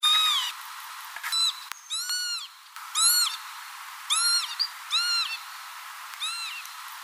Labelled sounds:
Northern Lapwing (Vanellus vanellus)
- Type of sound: call
- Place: Miramont-Sensacq, Landes forest, Aquitaine, France
- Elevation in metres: 190
- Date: 2012-07-31 11:00